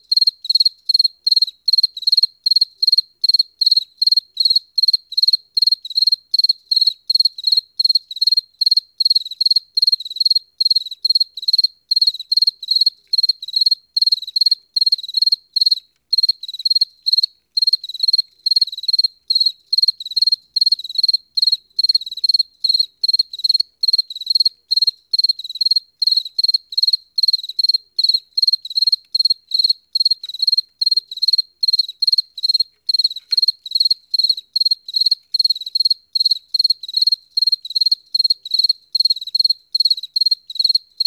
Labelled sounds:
Field Cricket (Gryllus campestris)
- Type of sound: calling song
- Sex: male
- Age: adult
- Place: Baarn, Lage Vuursche, De Stulp, Netherlands
- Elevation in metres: 10
- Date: 1993-02-28
- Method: studio recording
- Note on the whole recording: 2 mannen, roep, in huiskamer(galm), 18°C